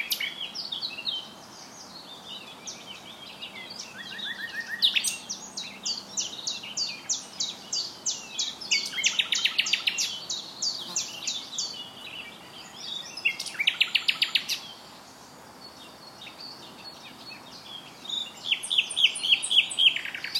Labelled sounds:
Common Nightingale (Luscinia megarhynchos)
- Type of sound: song